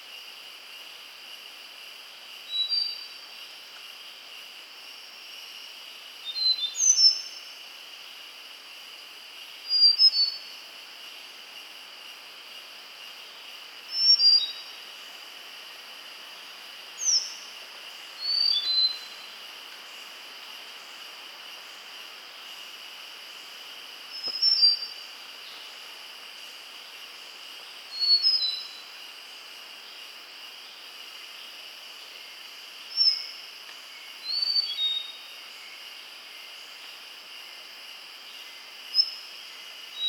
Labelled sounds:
Bornean Blue Flycatcher (Cyornis superbus)
- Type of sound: song